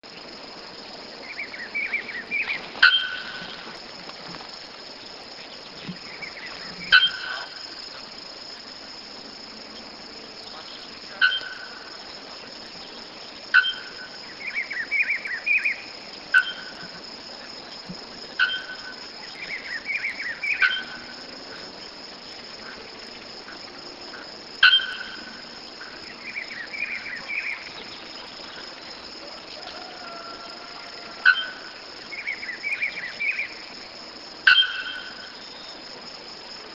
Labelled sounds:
Bare-throated Bellbird (Procnias nudicollis)
- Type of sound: song
- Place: Sitio Roda D'água, São Paulo, SP, Brazil
- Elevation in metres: 780
- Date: 2008-08-07 07:30